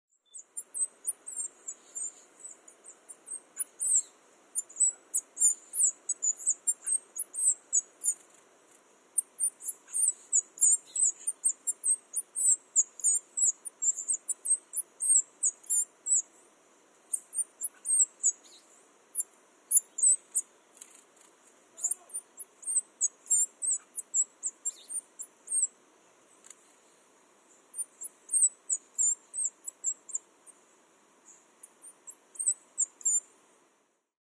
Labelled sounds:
Golden-winged Sparrow (Arremon schlegeli)
- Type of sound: song
- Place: Manaure, Cesar, Colombia
- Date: 2021-11-12 16:30